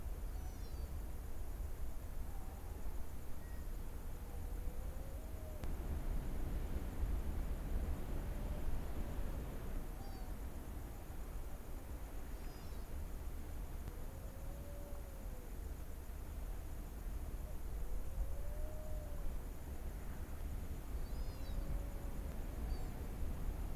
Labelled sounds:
Wedge-tailed Shearwater (Ardenna pacifica)
- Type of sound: call, song
- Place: Petite Île, Saint Pierre, France
- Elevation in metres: 30
- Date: 2014-02-23 02:40